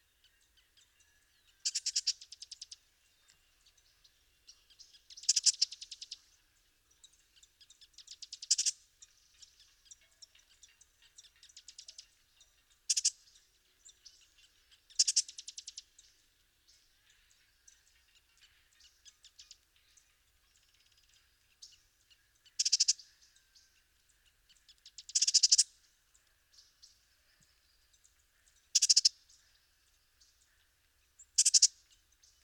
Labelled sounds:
House Wren (Troglodytes aedon)
- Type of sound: alarm call